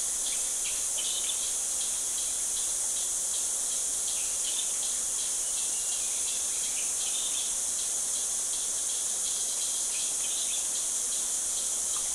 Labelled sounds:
Long-billed Bernieria (Bernieria madagascariensis)
- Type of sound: song